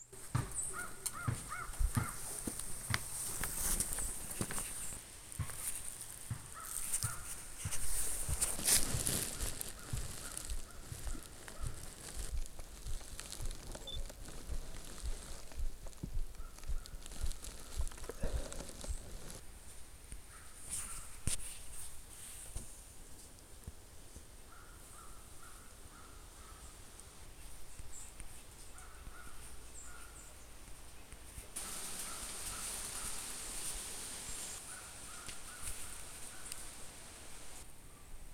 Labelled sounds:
American Crow (Corvus brachyrhynchos)
- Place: Les Laurentides Regional County Municipality (near Val-David), Laurentides, Quebec, Canada
- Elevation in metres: 400
- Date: 2022-10-02 10:30
- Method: in the hand